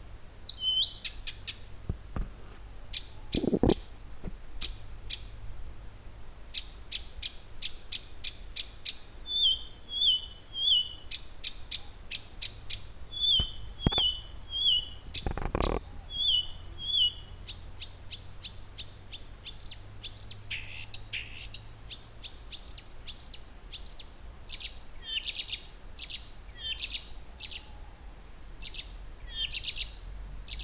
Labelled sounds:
Blyth's Reed Warbler (Acrocephalus dumetorum)
- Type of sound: song